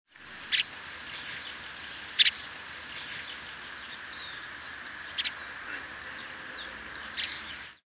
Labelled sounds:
Blanford's Snowfinch (Pyrgilauda blanfordi)
- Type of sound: call
- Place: Desert habitat around Chaka salt lake, Qinghai, China
- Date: 2019-07-09 15:30